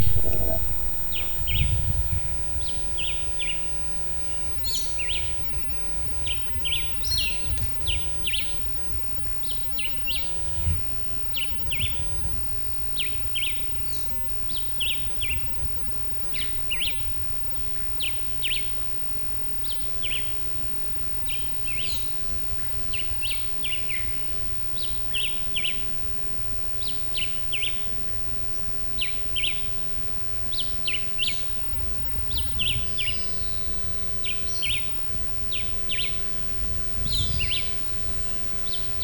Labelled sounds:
Black-whiskered Vireo (Vireo altiloquus)
- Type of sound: song
- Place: AST Puerto Rico Arecibo Observatory
- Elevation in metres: 300
- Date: 2012-03-11 11:20